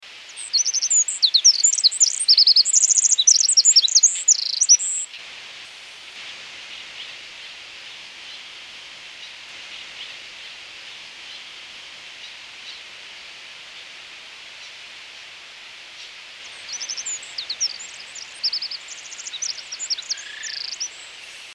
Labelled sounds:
Pacific Wren (Troglodytes pacificus)
- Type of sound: song
- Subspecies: alascensis
- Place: St. Paul Island, Pribilof's, Alaska, United States
- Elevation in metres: 60
- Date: 2015-05-24 09:41